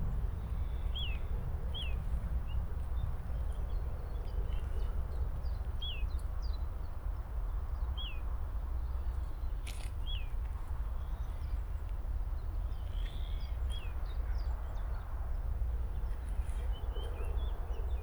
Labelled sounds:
Little Ringed Plover (Charadrius dubius)